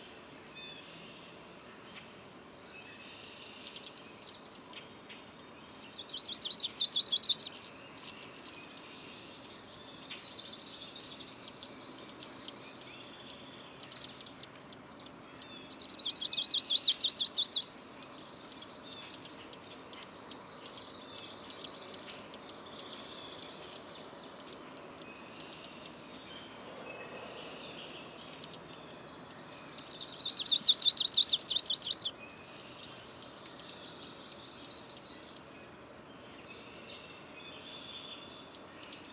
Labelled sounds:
Palm Warbler (Setophaga palmarum)
- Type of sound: song